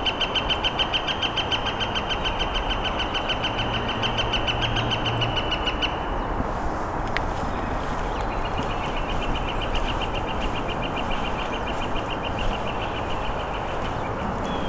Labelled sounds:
Northern Flicker (Colaptes auratus)
- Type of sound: song